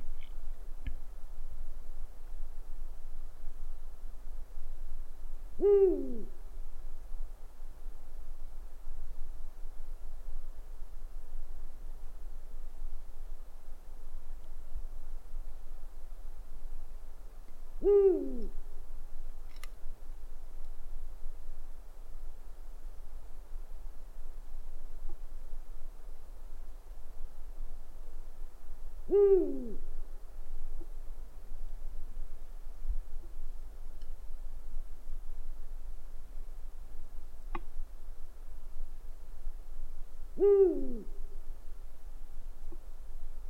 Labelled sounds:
Eurasian Eagle-Owl (Bubo bubo)
- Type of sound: song